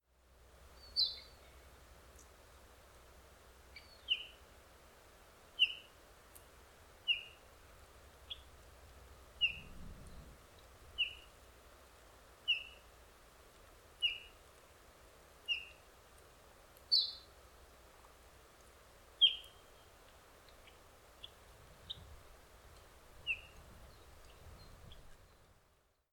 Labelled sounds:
Ortolan Bunting (Emberiza hortulana)
- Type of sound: call
- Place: Hössjö, Umeå, Västerbottens län, Sweden
- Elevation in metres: 80
- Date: 2020-05-22 08:00